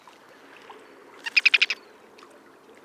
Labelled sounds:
Ruddy Turnstone (Arenaria interpres)
- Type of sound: flight call
- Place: Port Wing harbor, Bayfield County, Wisconsin, United States
- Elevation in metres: 182
- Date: 2012-06-07 10:00